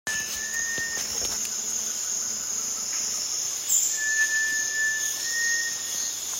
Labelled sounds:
Cinereous Tinamou (Crypturellus cinereus)
- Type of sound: song
- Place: Meerzorg, Meerzorg, Commewijne, Suriname
- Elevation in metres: 10
- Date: 2021-09-14 18:40